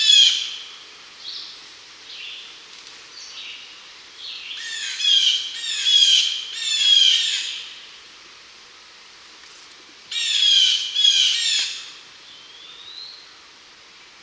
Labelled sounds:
Blue Jay (Cyanocitta cristata)
- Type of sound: call